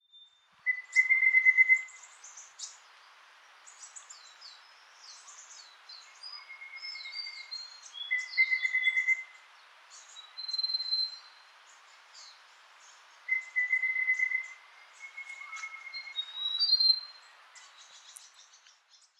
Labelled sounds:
Golden Babbler (Cyanoderma chrysaeum)
- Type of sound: song
- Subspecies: auratum
- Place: Phou Sam Soum, Xiangkhouang, Laos
- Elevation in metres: 2200
- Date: 2023-02-14 07:30